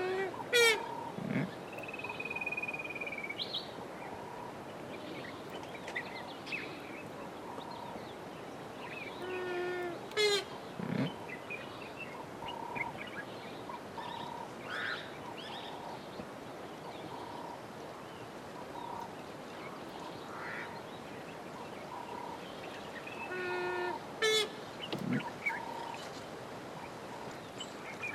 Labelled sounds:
African Swamphen (Porphyrio madagascariensis)
- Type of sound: call